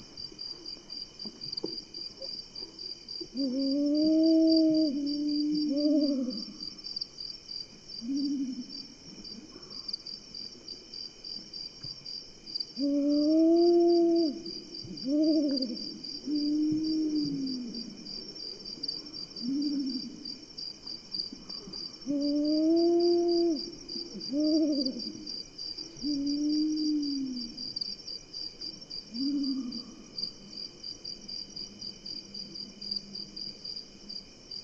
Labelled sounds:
Arabian Eagle-Owl (Bubo milesi)